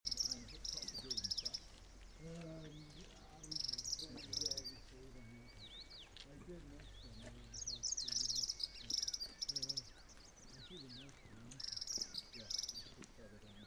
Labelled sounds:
Rufous-breasted Accentor (Prunella strophiata)
- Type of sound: song
- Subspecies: strophiata
- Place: Wolong-Balangshan Rd, tunnel area, Sichuan, China
- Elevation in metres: 3500
- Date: 2016-05-22 07:30